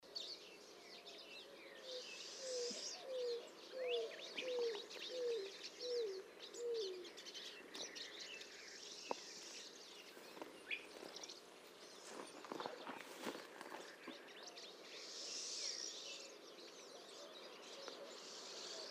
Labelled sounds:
Greater Roadrunner (Geococcyx californianus)
- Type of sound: song
- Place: Portal, Arizona, United States
- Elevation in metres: 1400
- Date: 2016-04-27 06:44